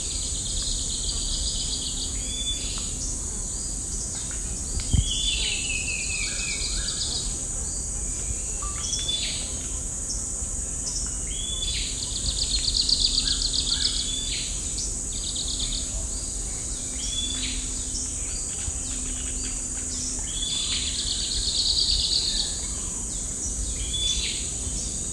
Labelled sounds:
Arctic Warbler (Phylloscopus borealis)
- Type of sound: song
- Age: adult
- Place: Pulau Ubin, Singapore
- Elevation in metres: 50
- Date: 2021-04-18 11:00